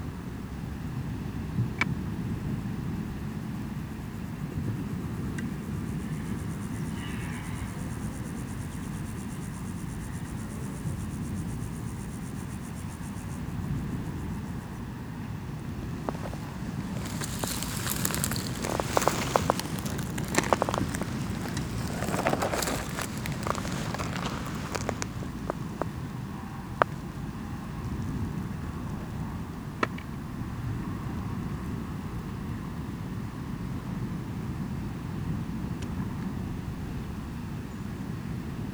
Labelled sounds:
Italian Dune Grasshopper (Omocestus uvarovi)
- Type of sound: calling song